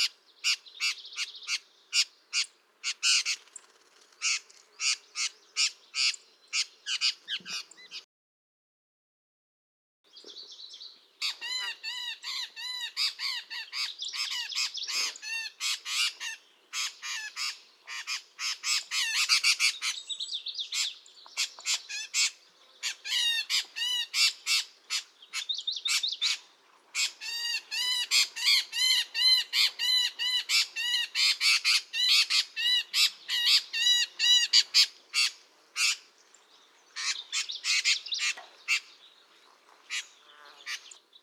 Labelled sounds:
Chinese Babax (Pterorhinus lanceolatus)
- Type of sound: call